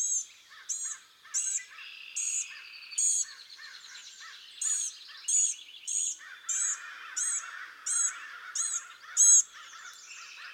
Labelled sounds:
Blue-grey Gnatcatcher (Polioptila caerulea)
- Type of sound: call